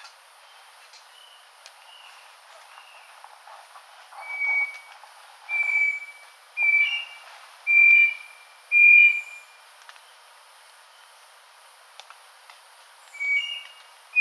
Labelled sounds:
Brush Cuckoo (Cacomantis variolosus)
- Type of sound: song
- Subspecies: addendus
- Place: Chupukama Ridge Guadalcanal 1400m, Solomon Islands
- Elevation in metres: 1450
- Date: 2015-09-13 09:15